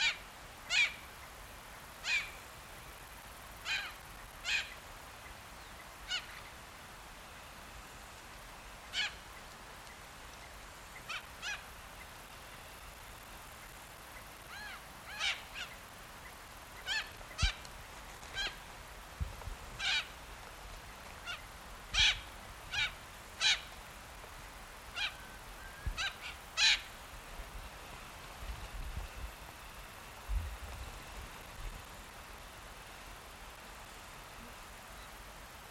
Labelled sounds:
Golden-plumed Parakeet (Leptosittaca branickii)
- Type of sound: call